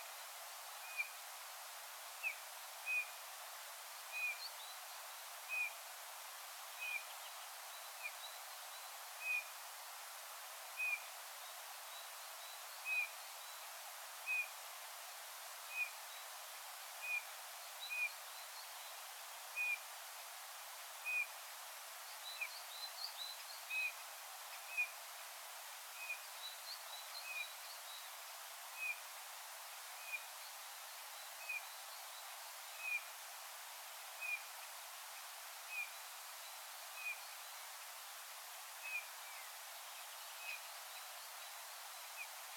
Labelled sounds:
Eurasian Bullfinch (Pyrrhula pyrrhula)
- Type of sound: call